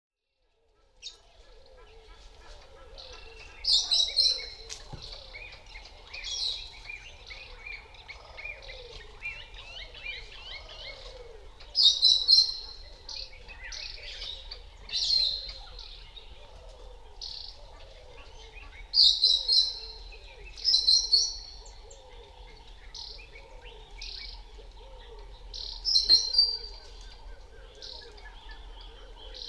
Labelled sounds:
Meyer's Parrot (Poicephalus meyeri)
- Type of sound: call
- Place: Limpopo River, Botswana
- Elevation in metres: 550
- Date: 2023-09-06 06:30